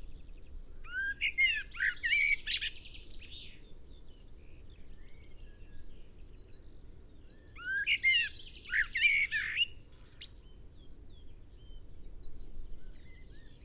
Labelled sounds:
Common Blackbird (Turdus merula)
- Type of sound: song